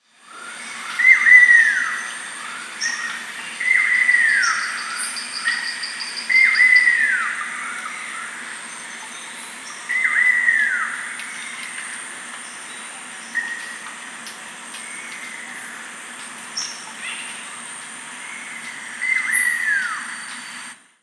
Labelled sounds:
Great Eared Nightjar (Lyncornis macrotis)
- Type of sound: song
- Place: KM 16-18, Kaengkrachan NP, Thailand
- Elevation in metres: 380
- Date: 2016-04-22 19:00